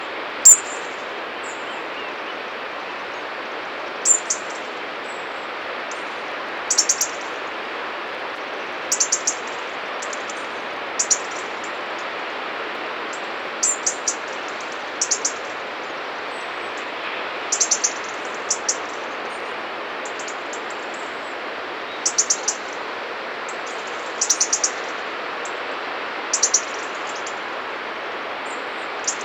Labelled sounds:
European Robin (Erithacus rubecula)
- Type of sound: call, various calls
- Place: Île-de-Sein, Finistère, Bretagne, France
- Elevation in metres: 0
- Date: 2019-10-08 09:00